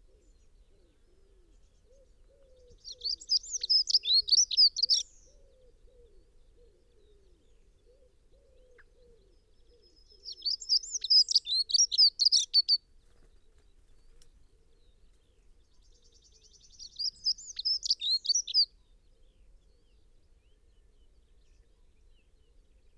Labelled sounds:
Dunnock (Prunella modularis)
- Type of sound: song